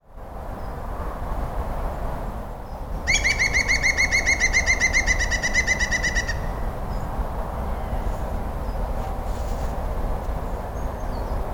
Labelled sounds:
Iberian Green Woodpecker (Picus sharpei)
- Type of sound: call
- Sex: male
- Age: adult
- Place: Puigmoltó, Catalunya, Spain
- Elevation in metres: 50
- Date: 2021-02-20 08:30
- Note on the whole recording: I have a doubt about the species, between sharpei (it's been seen in Catalonia) or the common picus viridis (this one I think it is not the one that is in the Iberian Peninsula)